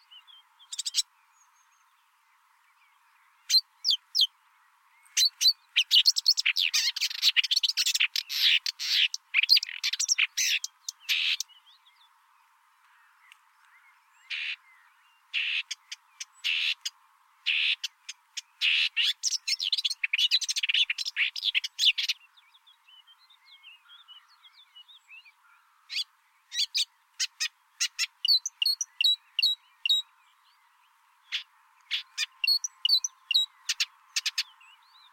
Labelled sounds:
Marsh Warbler (Acrocephalus palustris)
- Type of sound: song